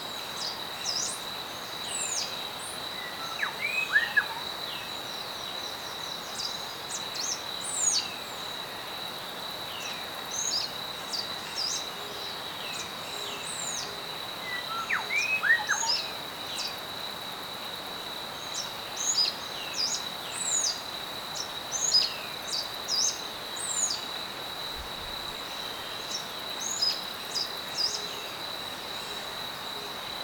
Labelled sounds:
White-naped Brushfinch (Atlapetes albinucha)
- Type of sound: dawn song